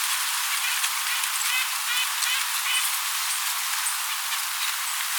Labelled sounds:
Red-breasted Nuthatch (Sitta canadensis)
- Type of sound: call
- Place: Deep Run Preserve (near Old Bridge), Middlesex County, New Jersey, United States
- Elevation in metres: 0
- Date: 2022-01-21 08:00